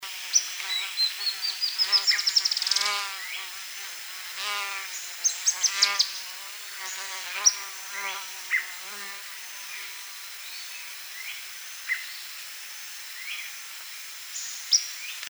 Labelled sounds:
Ash-winged Antwren (Euchrepomis spodioptila)
- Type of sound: call, song
- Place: São Gabriel da Cachoeira, Amazonas, Brazil
- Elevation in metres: 70
- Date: 1998-12-20 07:55